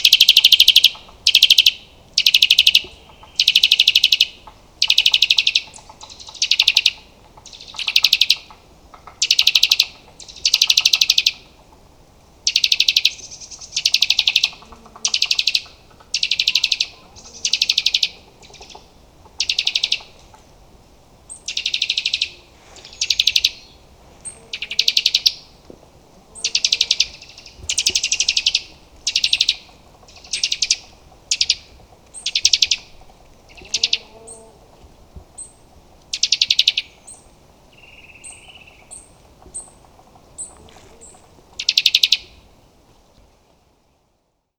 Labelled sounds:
Eurasian Nuthatch (Sitta europaea)